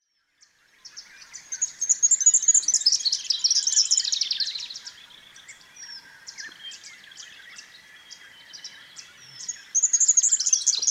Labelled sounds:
Splendid Fairywren (Malurus splendens)
- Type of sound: song
- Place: Bowra Station, near Cunnamulla, Queensland, Australia
- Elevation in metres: 200
- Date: 2015-10-14 06:00